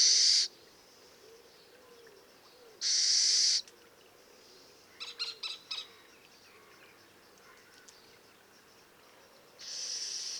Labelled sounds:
Little Owl (Athene noctua)